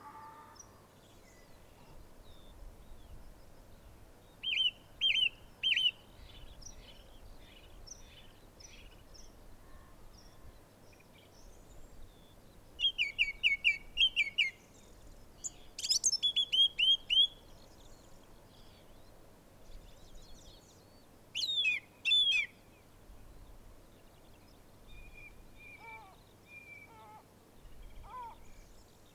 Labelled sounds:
Song Thrush (Turdus philomelos)
- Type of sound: song